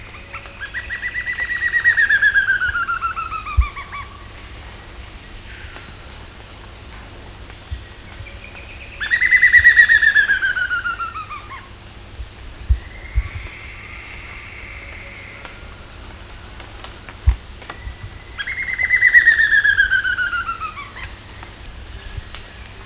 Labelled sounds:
Amazonian Barred Woodcreeper (Dendrocolaptes certhia)
- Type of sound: song
- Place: Cocha Cashu Biological Station, Manu National Park, Peru
- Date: 2001-09-11
- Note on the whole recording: Certainty: 90%. Response to playback. Bird approached on playback. series of songs following pbk; diff individual from previous cut;. Habitat: Evergreen lowland forest, Flood plain forest. Ref: CC7A230